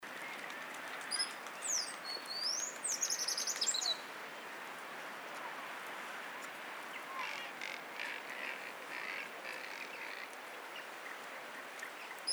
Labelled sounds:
Shiny Cowbird (Molothrus bonariensis)
- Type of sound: call, song
- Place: Pantanos de Villa, Lima, Lima dept., Peru
- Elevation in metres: 0
- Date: 2015-06-21 12:00
- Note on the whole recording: Song and calls from an unseen bird buried in a roadside hedge beside marsh. At end, it flew out with another (apparently silent) bird towards a housing complex